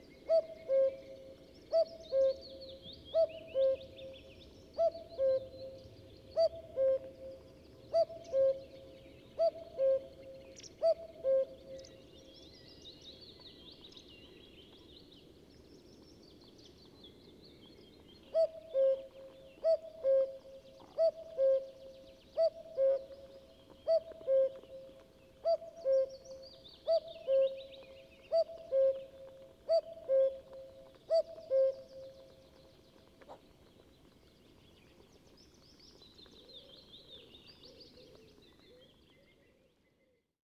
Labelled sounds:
Common Cuckoo (Cuculus canorus)